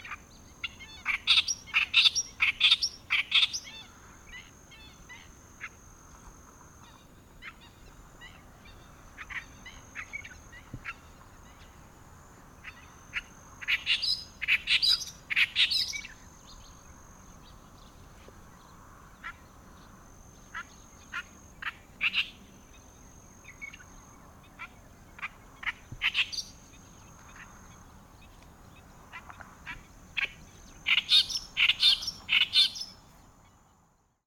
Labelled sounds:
Clamorous Reed Warbler (Acrocephalus stentoreus)
- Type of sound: song